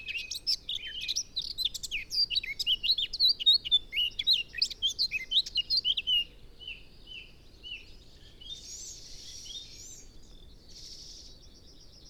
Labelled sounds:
Eurasian Blackcap (Sylvia atricapilla)
- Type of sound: song